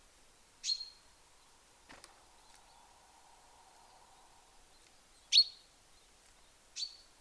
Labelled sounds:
Common Chaffinch (Fringilla coelebs)
- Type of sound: call
- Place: Gúdar-Javalambre (near Nogueruelas), Teruel, Aragon, Spain
- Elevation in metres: 1500
- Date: 2023-02-19 09:00